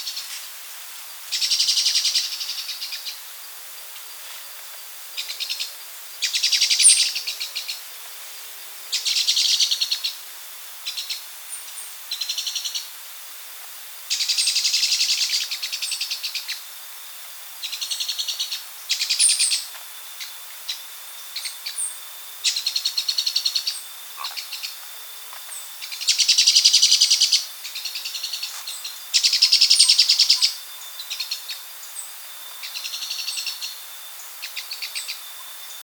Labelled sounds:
Greenish Tyrannulet (Phyllomyias virescens)
- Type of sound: song